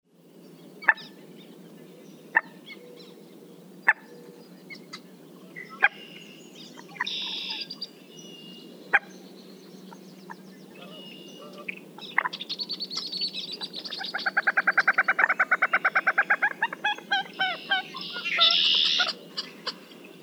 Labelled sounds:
Common Gallinule (Gallinula galeata)
- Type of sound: call
- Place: Baie-du-Febvre, Nicolet-Yamaska, Québec, Canada
- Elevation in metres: 10
- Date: 2016-06-04 05:37